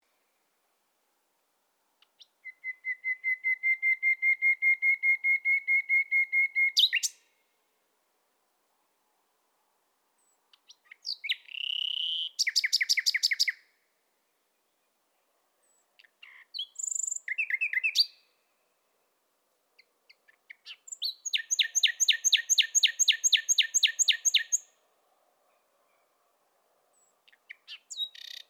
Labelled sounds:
Common Nightingale (Luscinia megarhynchos)
- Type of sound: song
- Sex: male
- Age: adult
- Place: Knepp Estate, West Grinstead, West Sussex, England, United Kingdom
- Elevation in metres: 20
- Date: 2021-05-14 00:30
- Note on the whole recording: Nightingale singing overnight from depth of the Goat Willow tree (salix caprea). 7 degrees centigrade. Recorded with mono parabolic mic and Zoom H5 XY mic. Timeline is original. Equaliser used to dampen the distant traffic. Cut from longer recording, available on request (15mins)